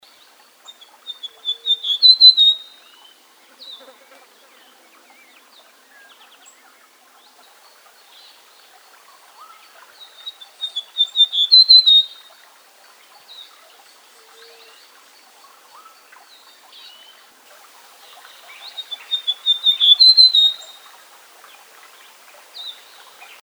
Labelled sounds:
Grey-and-gold Warbler (Myiothlypis fraseri)
- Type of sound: song
- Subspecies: ochraceicrista
- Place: Cerro Blanco Reserva, Guayas, Ecuador
- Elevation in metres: 30
- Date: 2002-01-07 16:00